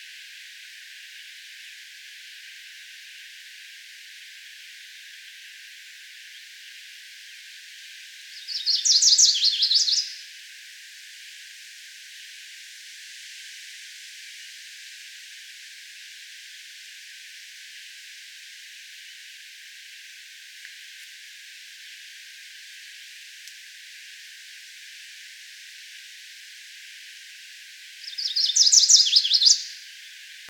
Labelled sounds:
Chestnut-sided Warbler (Setophaga pensylvanica)
- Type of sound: song